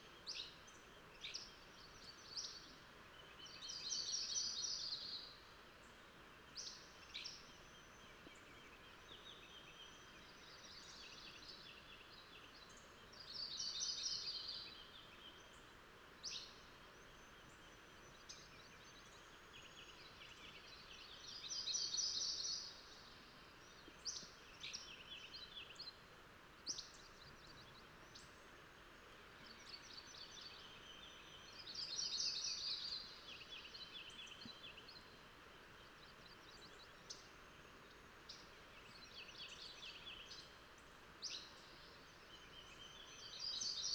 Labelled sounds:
Hammond's Flycatcher (Empidonax hammondii)
- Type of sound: song
- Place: John Prince Research Forest, Canada
- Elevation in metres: 750
- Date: 2022-05-13 07:00